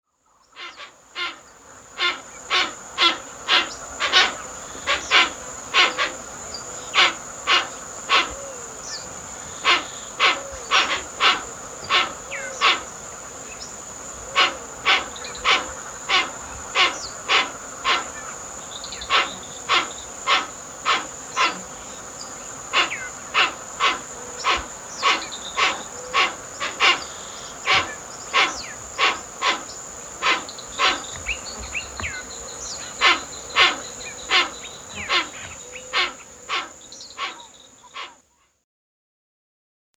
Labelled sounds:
Hoatzin (Opisthocomus hoazin)
- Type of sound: call
- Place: Hato La Fe, Venezuela
- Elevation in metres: 150